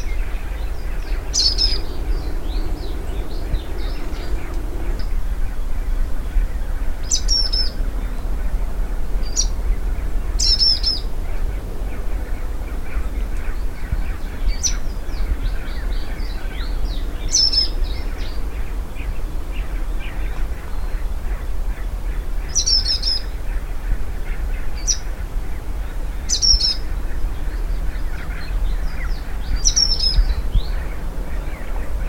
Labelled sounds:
Ochraceous-breasted Flycatcher (Nephelomyias ochraceiventris)
- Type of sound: dawn song